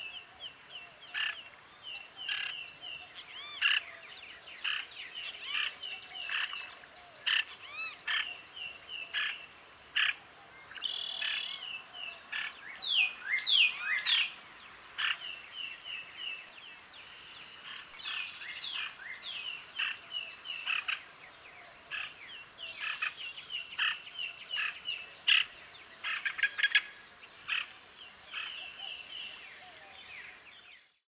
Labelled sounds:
Plain Chachalaca (Ortalis vetula)
- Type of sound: call